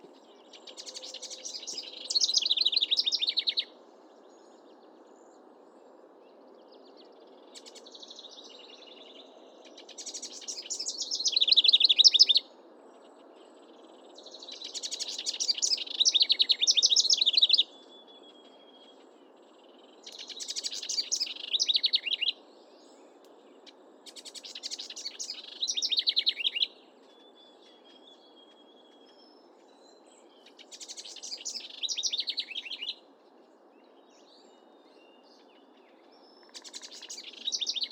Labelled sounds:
House Wren (Troglodytes aedon)
- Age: adult
- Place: Hyland Lake Park Reserve - Recreation Area (near Bloomington), Hennepin County, Minnesota, United States
- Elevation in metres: 260
- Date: 2023-07-13 06:00